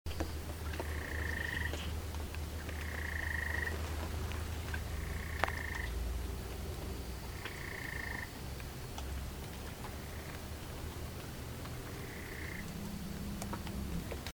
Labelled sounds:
Stiles's Tapaculo (Scytalopus stilesi)
- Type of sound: song
- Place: Yarumal, Antioquia, Colombia
- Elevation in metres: 1600
- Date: 2013-04-10 07:00